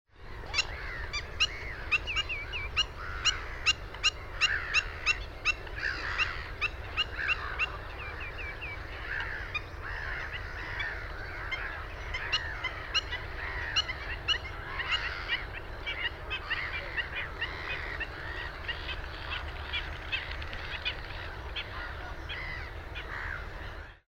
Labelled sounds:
Black-winged Stilt (Himantopus himantopus)
- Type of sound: call
- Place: Beveren, Oost-Vlaanderen, Vlaanderen, Belgium
- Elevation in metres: 0
- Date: 2021-05-01 06:10